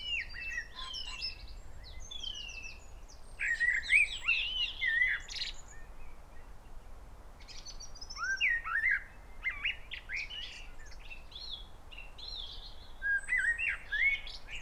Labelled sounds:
Common Blackbird (Turdus merula)
- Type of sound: song